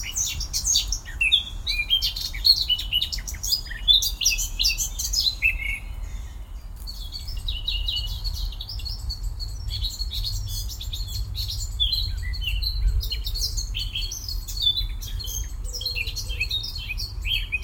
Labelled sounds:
Eurasian Blackcap (Sylvia atricapilla)
- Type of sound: song